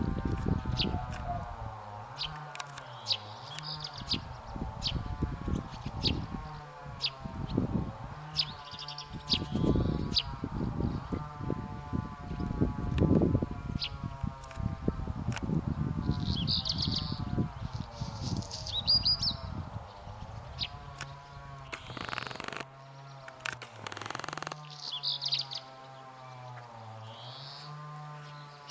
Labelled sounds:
Black Redstart (Phoenicurus ochruros)
- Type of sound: song